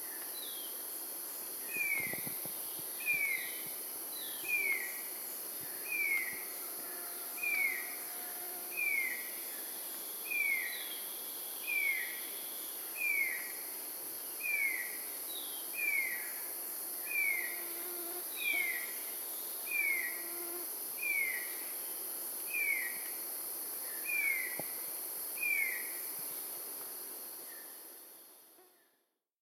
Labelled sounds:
Slaty-capped Shrike-Vireo (Vireolanius leucotis)
- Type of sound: song